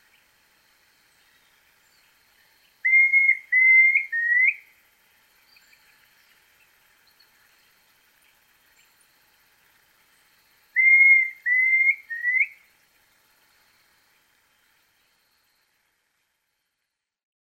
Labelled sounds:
Planalto Tyrannulet (Phyllomyias fasciatus)
- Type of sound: song